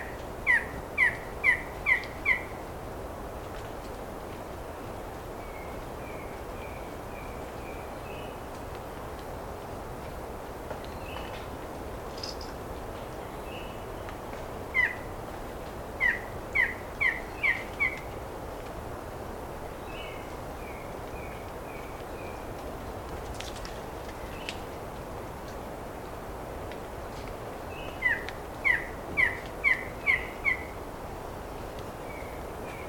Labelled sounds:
Uniform Antshrike (Thamnophilus unicolor)